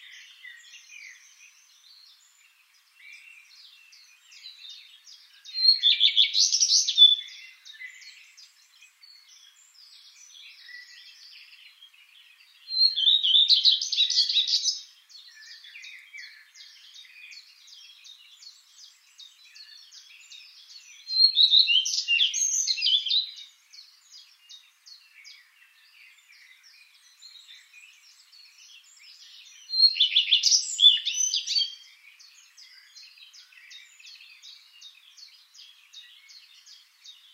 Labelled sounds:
Common Redstart (Phoenicurus phoenicurus)
- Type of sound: song